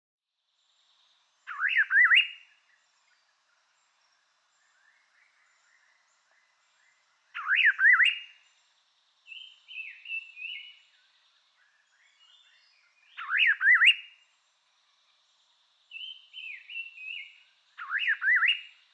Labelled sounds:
Malayan Laughingthrush (Trochalopteron peninsulae)
- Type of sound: song
- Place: Old road area. Fraser's Hill (Bukit Fraser), Pahang, Malaysia
- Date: 2014-05-25 17:30